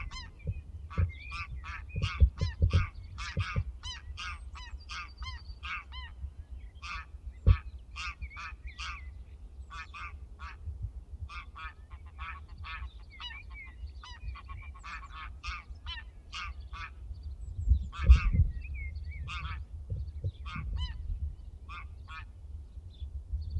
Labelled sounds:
Greylag Goose (Anser anser)
- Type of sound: alarm call
- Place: Kismul, Bergen, Vestland, Norway
- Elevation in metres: 60
- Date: 2021-05-02 07:00